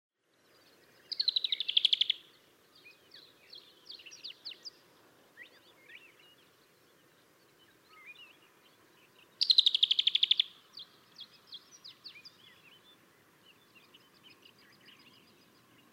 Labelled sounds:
Karoo Lark (Calendulauda albescens)
- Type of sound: call
- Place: West Coast NP, Langebaan, Western Cape, South Africa
- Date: 2017-09-24 17:00